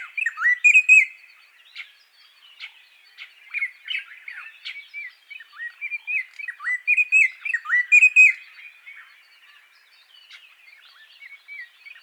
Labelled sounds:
White-browed Robin-Chat (Cossypha heuglini)